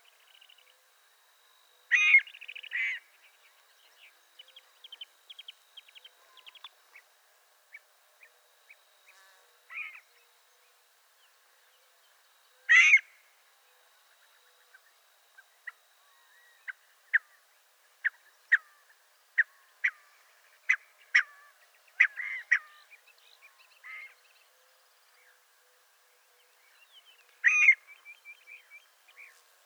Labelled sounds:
Scaled Quail (Callipepla squamata)